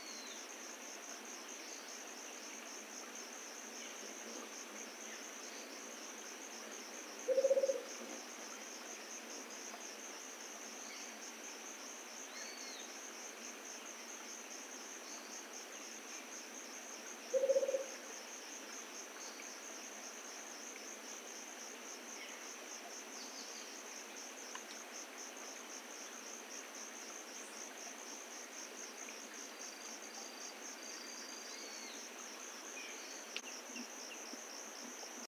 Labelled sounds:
Rufous-capped Motmot (Baryphthengus ruficapillus)
- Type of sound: song